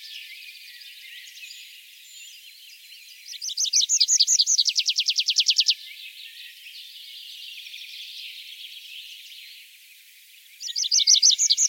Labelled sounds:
Tree Pipit (Anthus trivialis)
- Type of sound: song